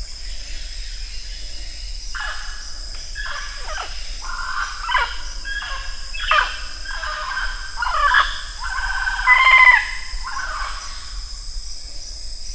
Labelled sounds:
Southern Mealy Amazon (Amazona farinosa)
- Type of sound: call?